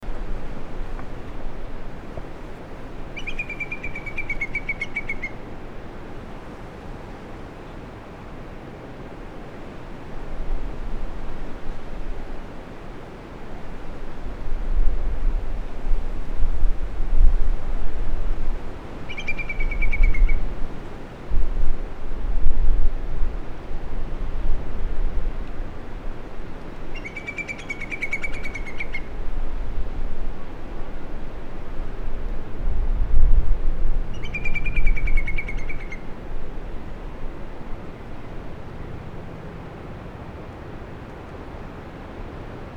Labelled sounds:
Eurasian Whimbrel (Numenius phaeopus)
- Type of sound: call
- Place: Antsiranana Urban, Antsiranana Province, Madagascar
- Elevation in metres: 1
- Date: 2020-08-25 16:30